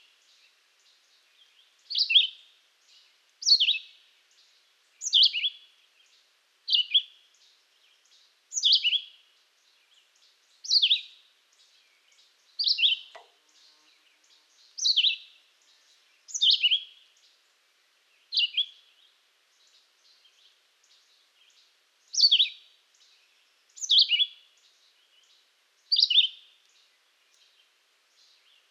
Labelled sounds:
Philadelphia Vireo (Vireo philadelphicus)
- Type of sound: song